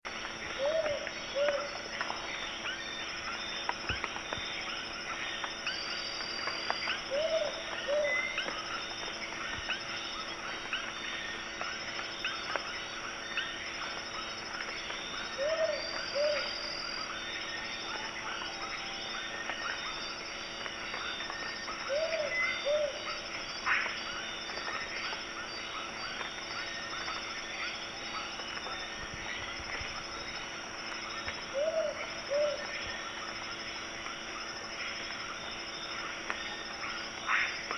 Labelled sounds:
Mindanao Hawk-Owl (Ninox spilocephala)
- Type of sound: song
- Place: Mindanao: Bislig; PICOP, Philippines
- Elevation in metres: 100
- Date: 2010-04-20